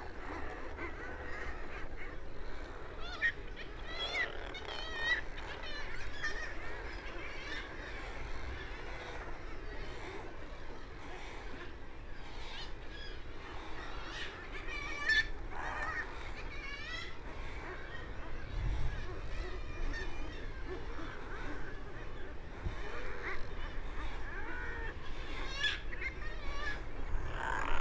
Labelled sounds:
Razorbill (Alca torda)
- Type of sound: call